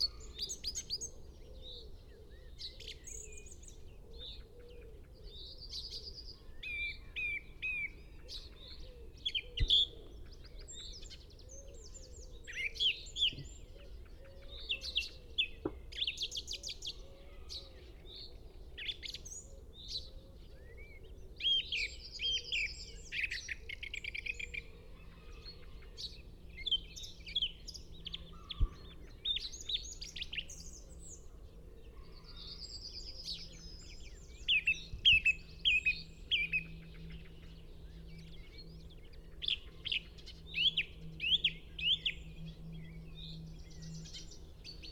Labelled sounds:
Song Thrush (Turdus philomelos)
- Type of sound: song